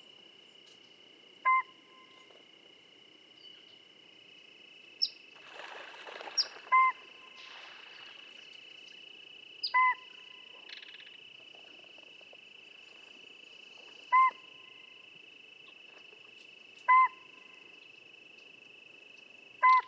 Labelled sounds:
Pied-billed Grebe (Podilymbus podiceps)
- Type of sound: alarm call, call, song
- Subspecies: podiceps
- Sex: female, male
- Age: adult
- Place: San Bernardino National Wildlife Refuge, Cochise County, Arizona, United States
- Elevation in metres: 1100
- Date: 2022-11-07 12:18
- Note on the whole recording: alarm calls from an adult to two adult-sized juveniles that dangerous me was up on the bank of the pond; eventually it relaxed, and there were some brief, tentative pair interaction calls after 1:23 and a male song; interval shortened at 1:47 for female calls followed by male song, the two separated by about 15 m along the edge of a cattail stand